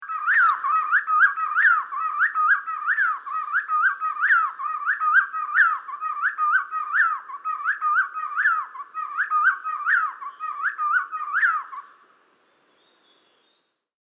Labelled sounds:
Spotted Wood Quail (Odontophorus guttatus)
- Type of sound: duet
- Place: Finca Lerida, Panama
- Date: 2015-03-04 06:00